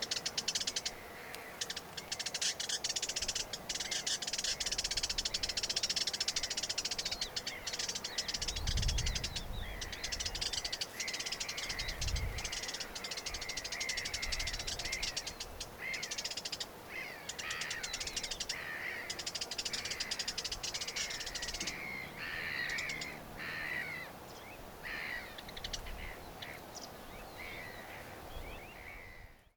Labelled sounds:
Sardinian Warbler (Curruca melanocephala)
- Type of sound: call